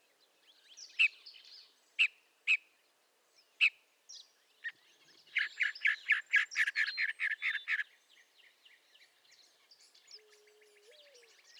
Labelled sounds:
Northern Mockingbird (Mimus polyglottos)